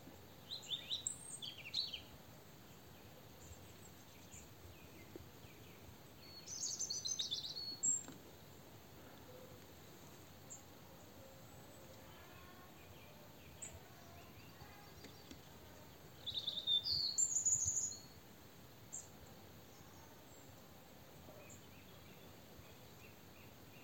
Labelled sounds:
European Robin (Erithacus rubecula)
- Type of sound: song